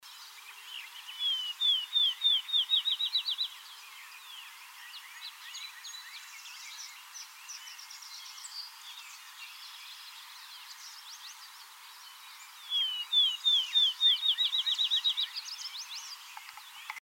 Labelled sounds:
Field Sparrow (Spizella pusilla)
- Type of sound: song
- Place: Cranberry Lake Park, Oakland County, Michigan, United States
- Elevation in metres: 300
- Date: 2016-05-12 09:00